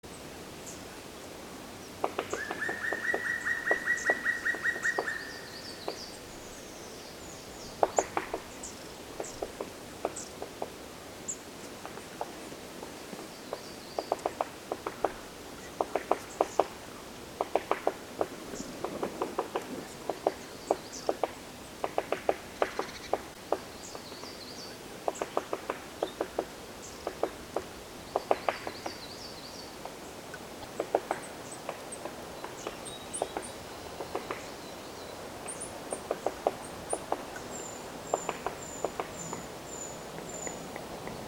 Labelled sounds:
Black Woodpecker (Dryocopus martius)
- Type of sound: call
- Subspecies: martius
- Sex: female
- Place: Zvenigovskiy rayon, Respublika Mariy El, Russian Federation
- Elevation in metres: 80
- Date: 2015-03-15 08:00